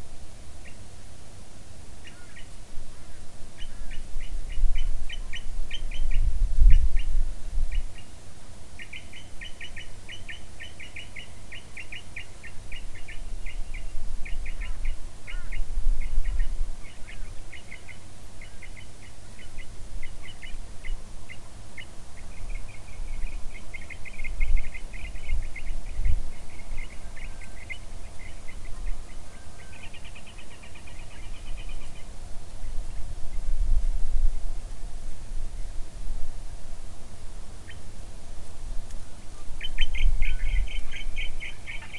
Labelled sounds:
Australian Ringneck (Barnardius zonarius)